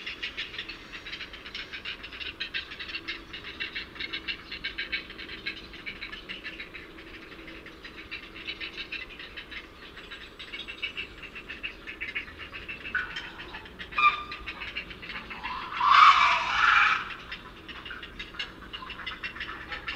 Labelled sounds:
Grey Heron (Ardea cinerea)
- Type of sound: begging call